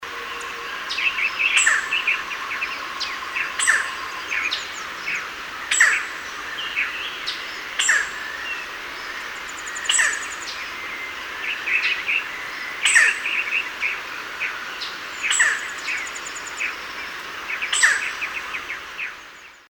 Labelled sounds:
Robust Woodpecker (Campephilus robustus)
- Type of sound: call
- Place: Parque do Zizo, Sao Paulo state, Brazil
- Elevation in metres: 650
- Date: 2006-11-06 06:09